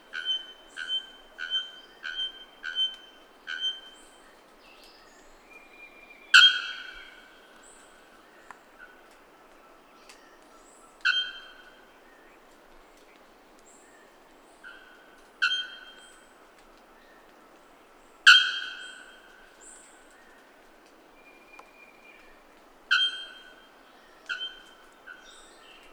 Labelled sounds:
Bare-throated Bellbird (Procnias nudicollis)
- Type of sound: canto